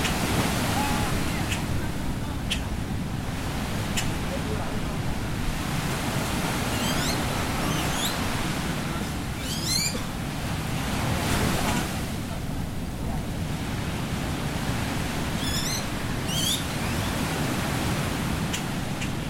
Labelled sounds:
Great-tailed Grackle (Quiscalus mexicanus)
- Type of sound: song